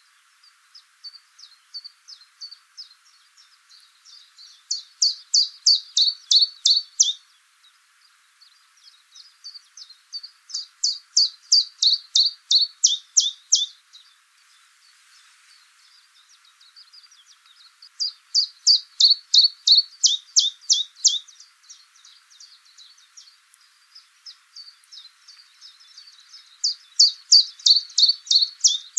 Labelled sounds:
Common Chiffchaff (Phylloscopus collybita)
- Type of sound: song